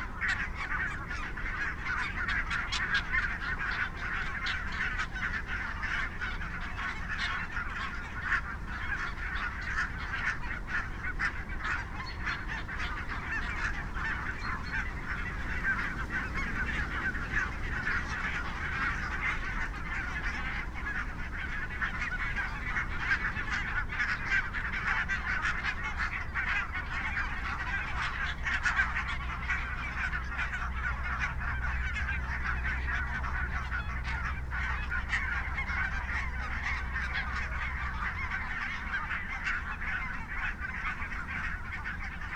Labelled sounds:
Barnacle Goose (Branta leucopsis)